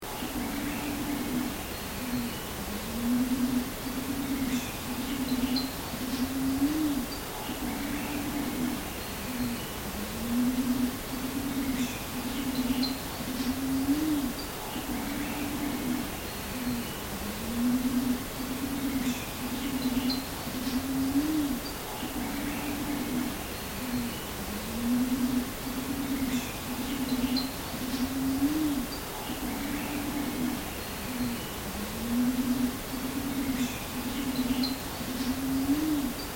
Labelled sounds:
African Olive Pigeon (Columba arquatrix)
- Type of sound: Song
- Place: Kimhandu Hill, Kipalu camp, Uluguru South F.R, Morogoro Region, Tanzania
- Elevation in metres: 2145
- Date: 1992-10-22 06:09
- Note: Listen for the coarse/deep series of 'rOOoouh-rOOoouh-rOOoouh' almost rolling. Often very difficult to hear in the forest as it cannot be heard over a great distance